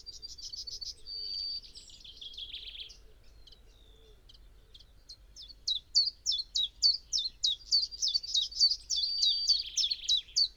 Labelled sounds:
Common Chiffchaff (Phylloscopus collybita)